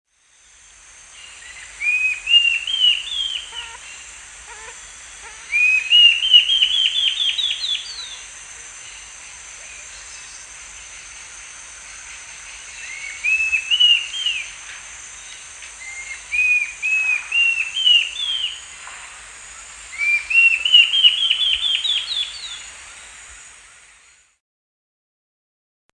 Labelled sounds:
Olivaceous Woodcreeper (Sittasomus griseicapillus)
- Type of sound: song
- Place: Loreto, Peru
- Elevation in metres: 100